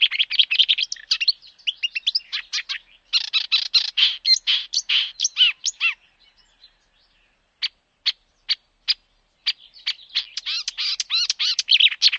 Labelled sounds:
Marsh Warbler (Acrocephalus palustris)